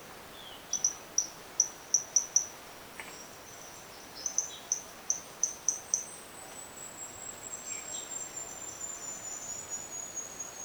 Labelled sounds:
Indigo Flowerpiercer (Diglossa indigotica)
- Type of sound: song